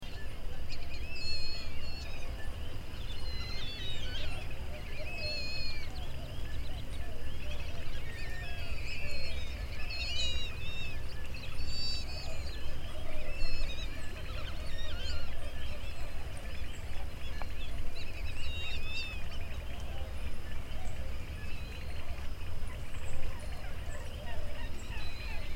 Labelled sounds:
West Indian Whistling Duck (Dendrocygna arborea)
- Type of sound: song
- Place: Laguna Cartagena WR, Lajas, Puerto Rico
- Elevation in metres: 10
- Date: 2014-03-08 17:33
- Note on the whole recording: Whimpery songs from gathering flock of ducks (initially 8, eventually 40) some distance away over wetland. Gap of silence spans about half a minute. Habitat is wetland reserve amid dry tropical forest/agricultural area